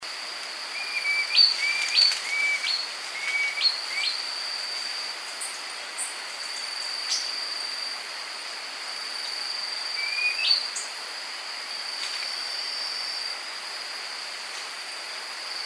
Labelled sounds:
Peruvian Tyrannulet (Zimmerius viridiflavus)
- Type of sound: call
- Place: Villa Rica area, Pasco, Peru
- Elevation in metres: 1700
- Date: 2008-05-06 12:02
- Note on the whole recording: Starts with two birds calling together (one was chasing the other). Afterwards only one bird calls